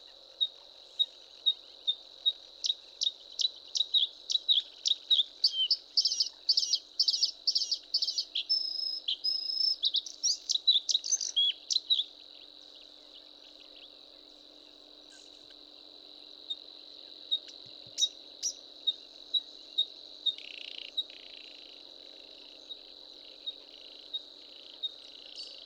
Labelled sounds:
Bluethroat (Luscinia svecica)